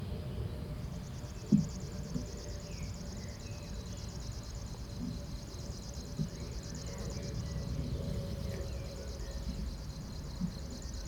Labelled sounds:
River Warbler (Locustella fluviatilis)
- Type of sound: song
- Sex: male
- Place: Einbettl West (near Starnberg), Oberbayern, Bayern, Germany
- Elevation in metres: 600
- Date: 2019-06-02 18:25